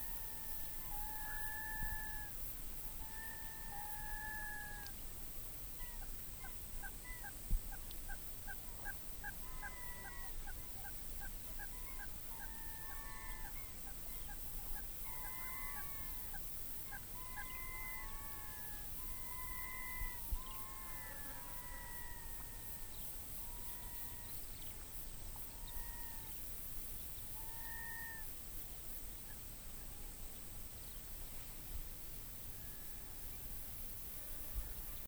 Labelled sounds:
Great Grebe (Podiceps major)
- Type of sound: song